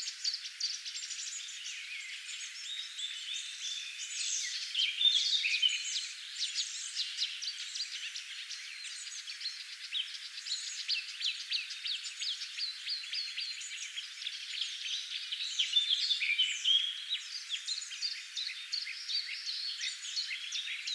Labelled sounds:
Marsh Warbler (Acrocephalus palustris)
- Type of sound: song